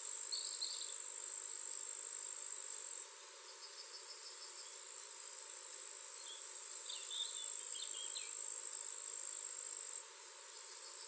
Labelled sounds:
European Robin (Erithacus rubecula)
- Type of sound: song